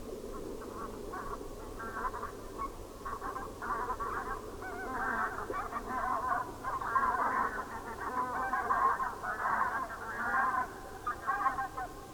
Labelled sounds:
Taiga Bean Goose (Anser fabalis)
- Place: Tjele, Viborg Municipality, Central Denmark Region, Denmark
- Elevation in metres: 10
- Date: 2022-12-16 01:00
- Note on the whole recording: A local roosting flock of Fabilis from the Northerne part of Sweden and Finland